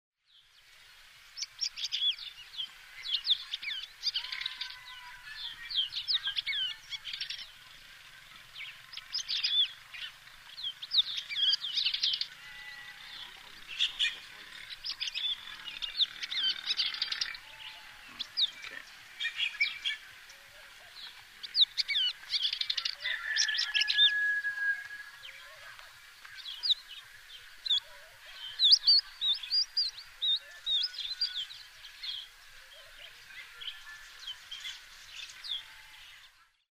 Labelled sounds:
Red-chested Swallow (Hirundo lucida)
- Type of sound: song
- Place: Sapeliga, White Volta, Upper East, Ghana
- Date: 2022-03-14 10:00